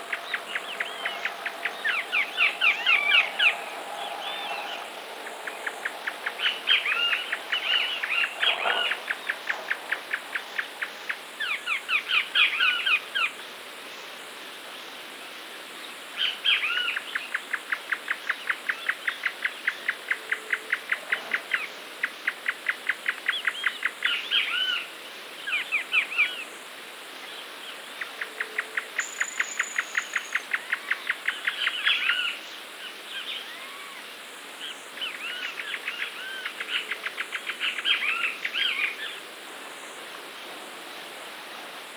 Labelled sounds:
Serra Antwren (Formicivora serrana)